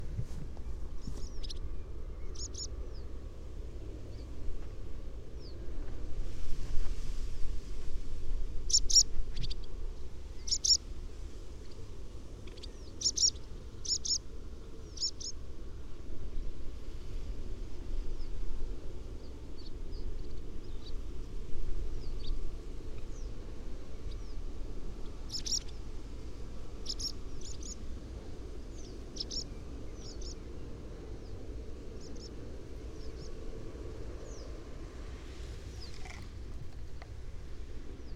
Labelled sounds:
Barn Swallow (Hirundo rustica)
- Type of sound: alarm call
- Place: Cahore Marsh, Ireland
- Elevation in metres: 0
- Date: 2022-05-25 18:30